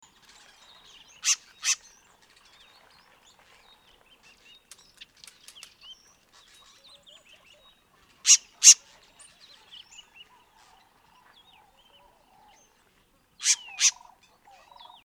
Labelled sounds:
Pringle's Puffback (Dryoscopus pringlii)
- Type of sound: call
- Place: Negele - Soda Road, 11 km west of Hudet, Ethiopia
- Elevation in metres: 850
- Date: 2015-01-05 11:00
- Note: calls from a female bird moving low through dense growth in thornscrub along a small, dry drainage, in response to playback of Pearl-spotted Owlet